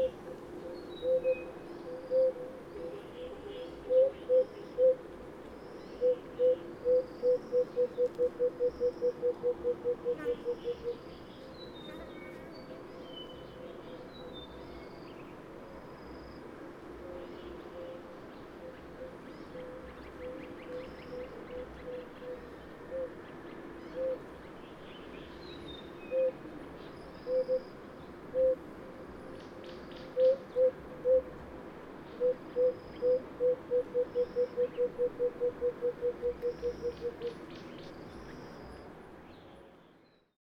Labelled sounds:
Blue-spotted Wood Dove (Turtur afer)
- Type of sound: song